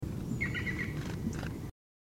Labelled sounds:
European Green Woodpecker (Picus viridis)
- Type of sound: call
- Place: Versailleux, Ain, Auvergne-Rhône-Alpes, France
- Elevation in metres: 280
- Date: 2018-11-03 17:30